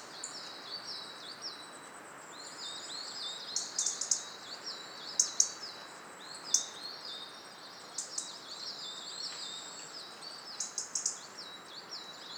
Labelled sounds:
European Robin (Erithacus rubecula)
- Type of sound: call